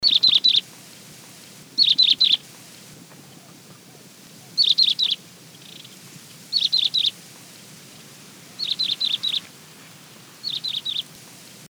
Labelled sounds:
Yellow-bellied Prinia (Prinia flaviventris)
- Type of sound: song
- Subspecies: delacouri
- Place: Prolay, Kouk Thlok Kraom, Cambodia
- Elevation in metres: 20
- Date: 2013-03-09 08:00